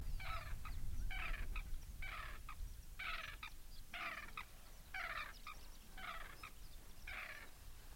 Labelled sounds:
White-naped Crane (Antigone vipio)
- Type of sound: call
- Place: Baganuur, Ulaanbaatar, Mongolia
- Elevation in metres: 1300
- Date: 2016-05-29 08:00